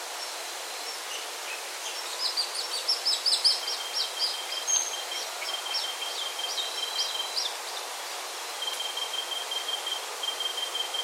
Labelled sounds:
Long-trained Nightjar (Macropsalis forcipata)
- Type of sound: flight call
- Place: Parque Estadual Lago Azul, Campo Mourão, Paraná, Brazil
- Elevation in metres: 650
- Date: 2020-07-09 19:30